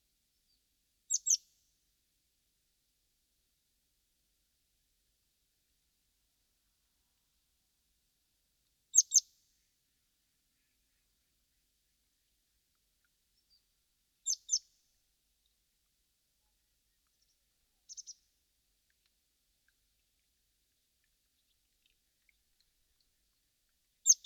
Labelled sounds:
Buff-bellied Pipit (Anthus rubescens)
- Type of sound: call
- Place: 碧海金沙, Fengxian, Shanghai, Shanghai, China
- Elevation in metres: 0
- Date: 2023-11-18 07:34